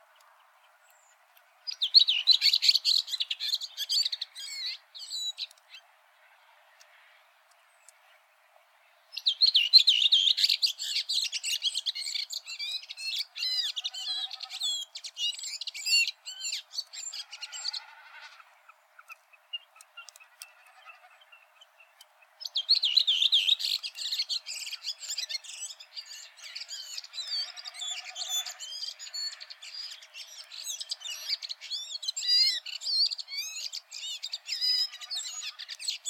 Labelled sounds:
Redwing (Turdus iliacus)
- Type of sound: song
- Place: Húsavík, Northeast, Iceland
- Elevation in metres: 20
- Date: 2016-05-06 11:00